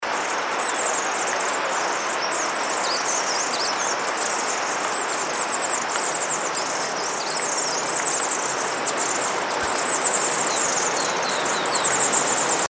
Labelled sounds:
Black-throated Bushtit (Aegithalos concinnus)
- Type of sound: call
- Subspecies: iredalei
- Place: Wangdue Valley, Bhutan
- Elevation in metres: 1800
- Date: 2012-11-08 10:30
- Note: A large group of birds moving with some Yuhinas in open foliage next to the road